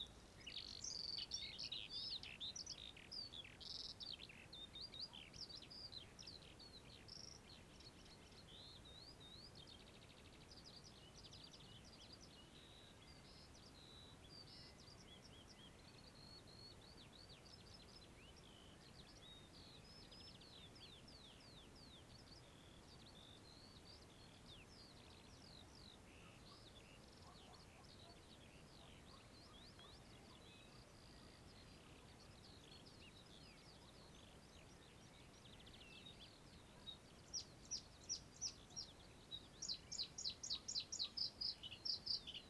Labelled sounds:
Bluethroat (Luscinia svecica)
- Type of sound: song